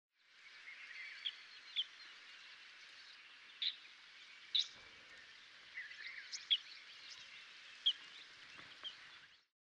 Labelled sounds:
Asian Green Bee-eater (Merops orientalis)
- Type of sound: call
- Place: Corbett NP, Uttaranchal, India
- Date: 2019-04-10 12:00